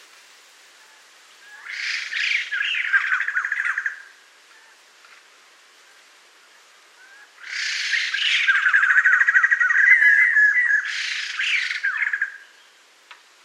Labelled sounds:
White-crested Laughingthrush (Garrulax leucolophus)
- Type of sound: call
- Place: Kaeng Krachan National Park, Panoenthung Campsite, Km 30-32, Phetchaburi, Thailand
- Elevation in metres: 950
- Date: 2015-02-02 09:30